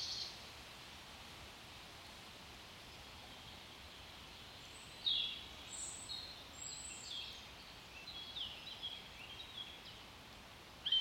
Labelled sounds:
Northern Goshawk (Accipiter gentilis)
- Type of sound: begging call